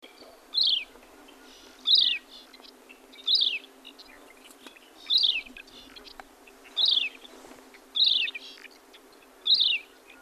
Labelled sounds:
Horsfield's Bronze Cuckoo (Chrysococcyx basalis)
- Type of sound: song?
- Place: Port Gawler, SA, Australia
- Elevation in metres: 5
- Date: 2009-10-30
- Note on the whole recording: Not the usual song heard